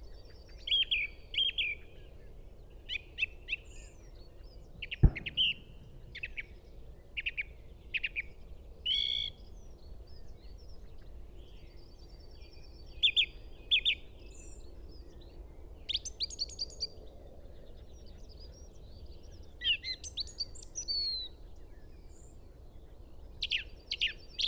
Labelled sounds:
Song Thrush (Turdus philomelos)
- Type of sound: song